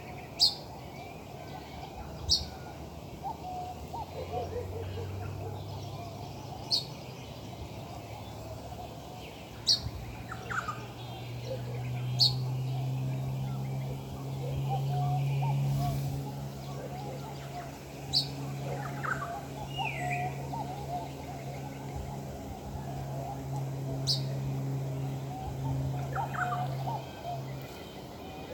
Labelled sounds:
Red-headed Myzomela (Myzomela erythrocephala)
- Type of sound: call
- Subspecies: erythrocephala
- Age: adult
- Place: Charles Darwin University, Darwin Municipality, Northern Territory, Australia
- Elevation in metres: 10
- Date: 2021-06-06 08:05
- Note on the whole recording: vocalisation made while foraging; presumed contact call